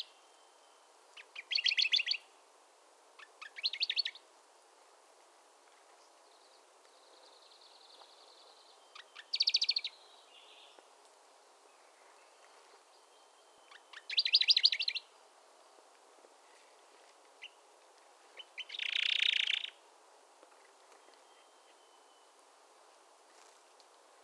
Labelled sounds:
Radde's Warbler (Phylloscopus schwarzi)
- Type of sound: song